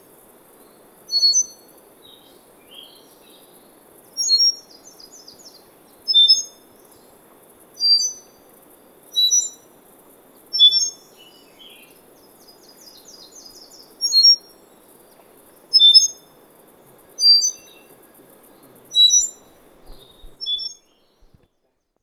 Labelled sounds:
Andean Solitaire (Myadestes ralloides)
- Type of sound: song